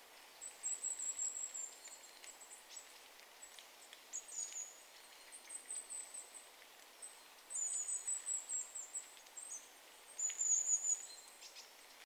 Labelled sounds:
Goldcrest (Regulus regulus)
- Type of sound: call